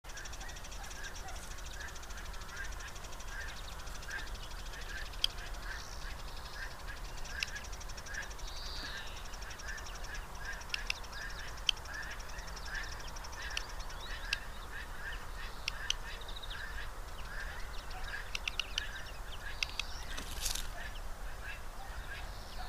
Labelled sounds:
Black Redstart (Phoenicurus ochruros)
- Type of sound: call
- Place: espartinas, sevilla, andalucía, Spain
- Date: 2017-01-13